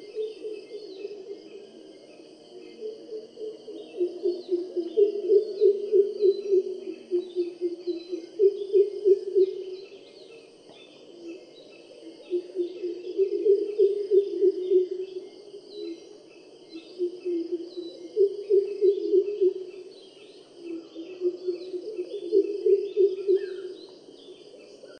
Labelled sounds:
Greater Coucal (Centropus sinensis)
- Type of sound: call